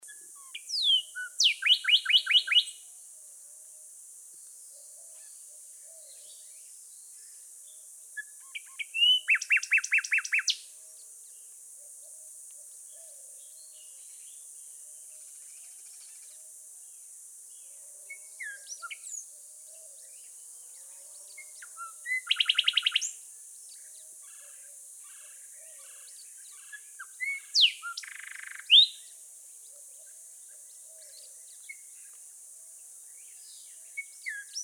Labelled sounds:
Sinaloa Wren (Thryophilus sinaloa)
- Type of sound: song
- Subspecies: cinereus
- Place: Arroyo Uvalama, Álamos, Sonora, Mexico
- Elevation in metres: 400
- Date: 2018-07-19 08:09
- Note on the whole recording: singing from 6-7m up in the mesquite that has its nest; individual no 2 of two on this visit, 3rd of three recordings, the others being XC451659, XC451660